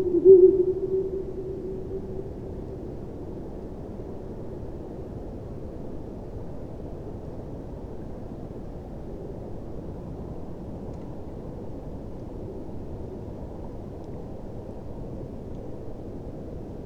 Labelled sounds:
Ural Owl (Strix uralensis)
- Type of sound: song